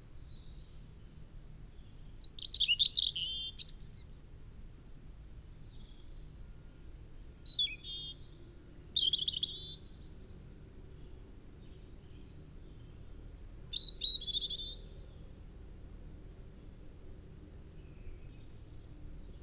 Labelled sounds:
European Robin (Erithacus rubecula)
- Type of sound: song